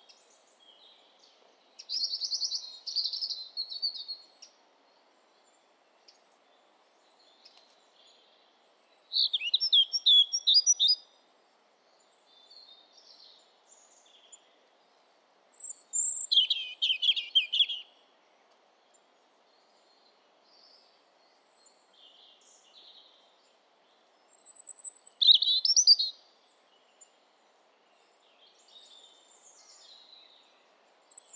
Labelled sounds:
European Robin (Erithacus rubecula)